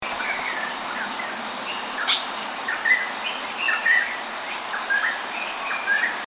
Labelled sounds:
Bertram's Weaver (Ploceus bertrandi)
- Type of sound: call
- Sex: male
- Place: Malawi, Nyika NP, grassland nr Chowo Forest, Rumphi, Northern Region
- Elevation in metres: 2200
- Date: 2015-12-02 16:40